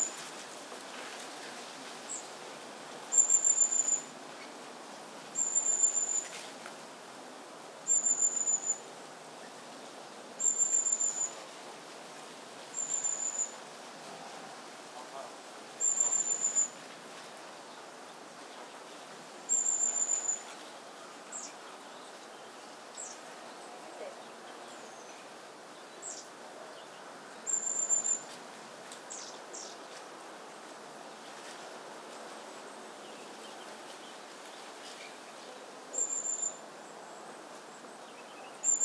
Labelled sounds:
Long-tailed Tit (Aegithalos caudatus)
- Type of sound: call